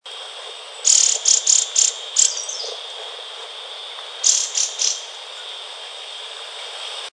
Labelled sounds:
Eyebrowed Jungle Flycatcher (Vauriella gularis)
- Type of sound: call
- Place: Mount Kinabalu, Silau Silau Trail, Sabah, Borneo, Malaysia
- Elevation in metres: 1600
- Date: 2015-07-03 12:00